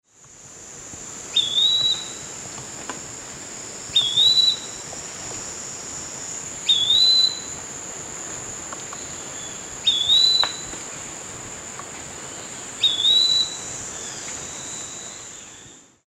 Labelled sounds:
Eastern Wood Pewee (Contopus virens)
- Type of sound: call
- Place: Orellana: 'Tiputini Biodiversity Station', Ecuador
- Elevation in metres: 235
- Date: 2003-04-12 11:05